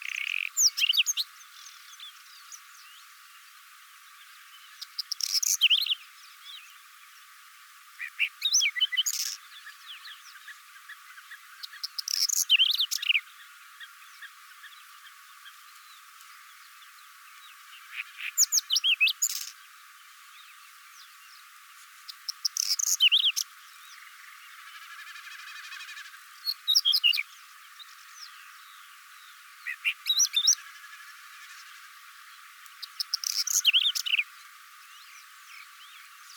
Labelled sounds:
Whinchat (Saxicola rubetra)
- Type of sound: song